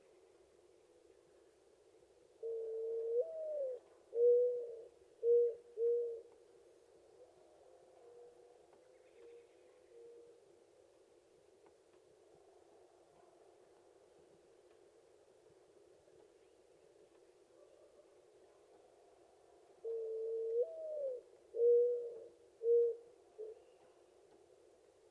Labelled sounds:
Mourning Dove (Zenaida macroura)
- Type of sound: song